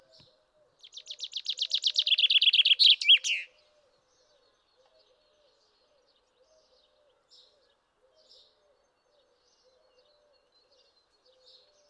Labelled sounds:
Common Chaffinch (Fringilla coelebs)
- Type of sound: song
- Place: F44 - LA-CHAPELLE-SUR-ERDRE, center, France
- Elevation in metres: 30
- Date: 2022-05-05 08:23